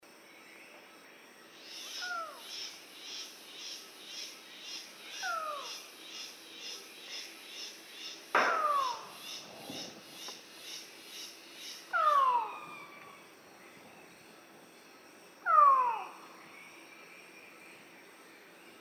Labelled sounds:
Collared Forest Falcon (Micrastur semitorquatus)
- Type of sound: call, calls
- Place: Rio Chandless, Parque Estadual Chandless, Manoel Urbano, Acre, Brazil
- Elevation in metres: 190
- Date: 2008-02-15 18:25